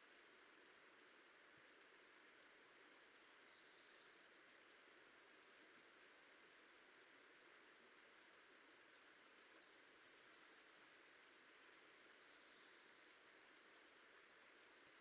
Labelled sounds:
Blackpoll Warbler (Setophaga striata)
- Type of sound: song